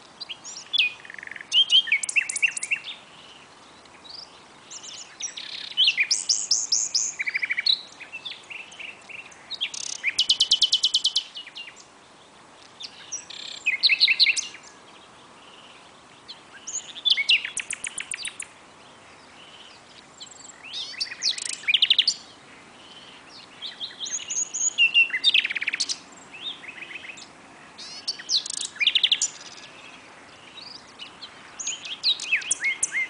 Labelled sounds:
Common Nightingale (Luscinia megarhynchos)
- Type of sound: song